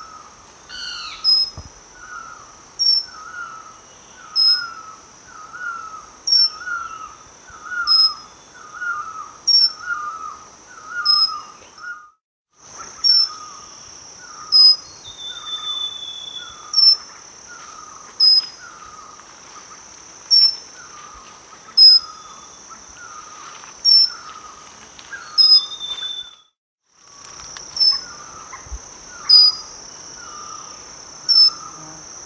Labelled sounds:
Pygmy Cupwing (Pnoepyga pusilla)
- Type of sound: song